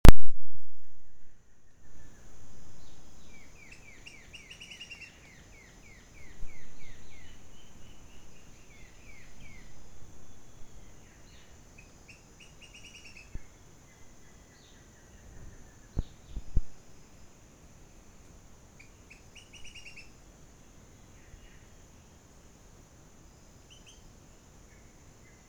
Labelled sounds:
Long-crested Pygmy Tyrant (Lophotriccus eulophotes)
- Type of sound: song
- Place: Peru
- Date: 2009-07-28
- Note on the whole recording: track T2210